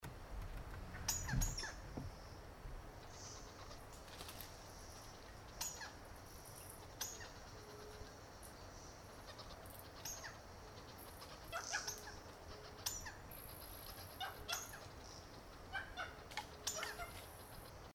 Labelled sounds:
Cream-backed Woodpecker (Campephilus leucopogon)
- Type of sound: call, song
- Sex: female, male
- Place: San Salvador de Jujuy, Doctor Manuel Belgrano, Jujuy, Argentina
- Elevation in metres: 1400
- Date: 2018-02-22 15:00